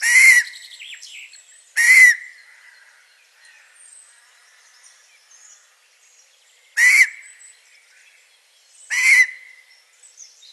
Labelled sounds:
Greater Spotted Eagle (Clanga clanga)
- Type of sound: call